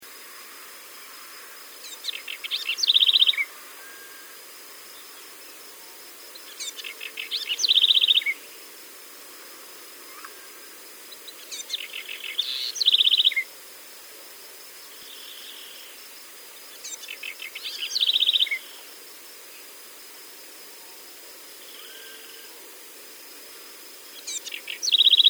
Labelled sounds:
House Wren (Troglodytes aedon)
- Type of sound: song
- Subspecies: musculus
- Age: adult
- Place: Rio João Mendes, Niterói, Rio de Janeiro, Brazil
- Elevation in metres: 5
- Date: 2020-07-24 08:06